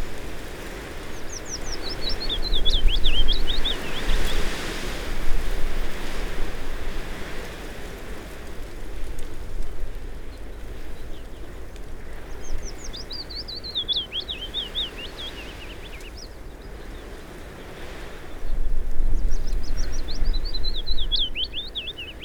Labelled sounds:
Willow Warbler (Phylloscopus trochilus)
- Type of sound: song